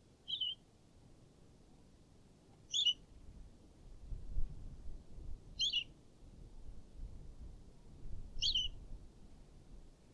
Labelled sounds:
Asian Crimson-winged Finch (Rhodopechys sanguineus)